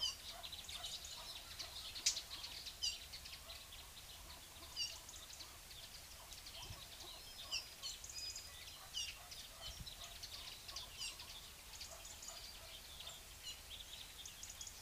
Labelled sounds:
Eurasian Blackcap (Sylvia atricapilla)
- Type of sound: call